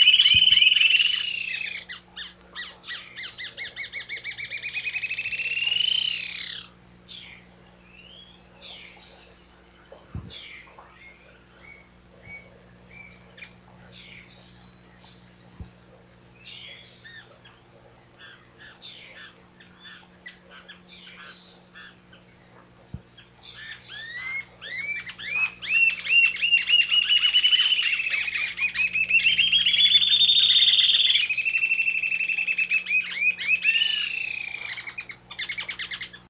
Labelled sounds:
Rufous-tailed Jacamar (Galbula ruficauda)
- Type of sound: song